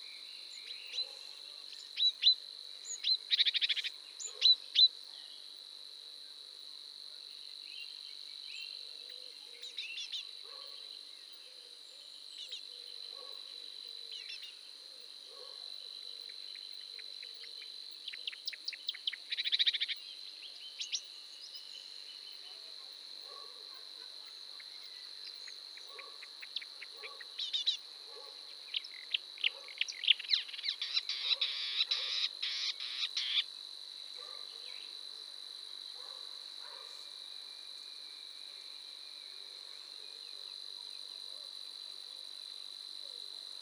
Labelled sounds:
Marsh Warbler (Acrocephalus palustris)
- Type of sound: song